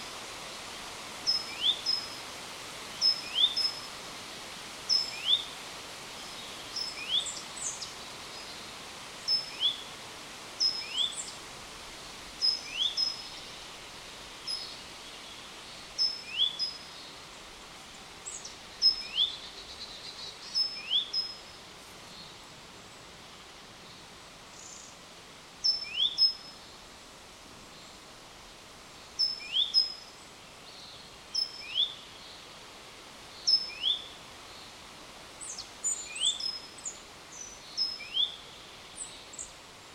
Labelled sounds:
Great Tit (Parus major)
- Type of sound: song